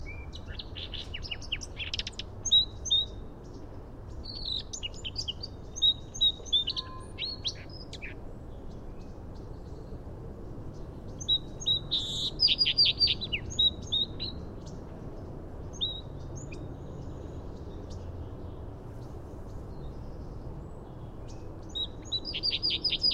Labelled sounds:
Song Sparrow (Melospiza melodia)
- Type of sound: song
- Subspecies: mexicana
- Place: Mx, Distrito Federal, Lomas de Bezares, Calle Colina, Mexico
- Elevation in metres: 2400
- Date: 2015-12-29 17:00